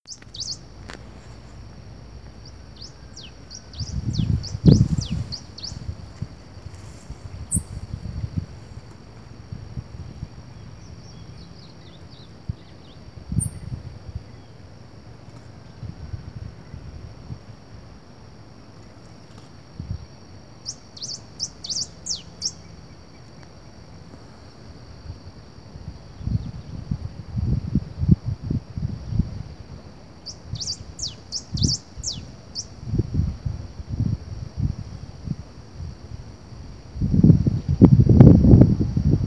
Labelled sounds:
Black-and-rufous Warbling Finch (Poospiza nigrorufa)
- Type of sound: song
- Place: Posadas, Capital, Misiónes, Argentina
- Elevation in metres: 90
- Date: 2017-06-24 07:00